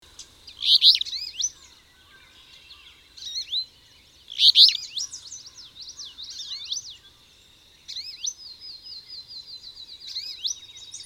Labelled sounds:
Alder Flycatcher (Empidonax alnorum)
- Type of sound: song
- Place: Murphy-Hanrehan Park Reserve, Dakota, Minnesota, United States
- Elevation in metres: 300
- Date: 2014-05-25 06:00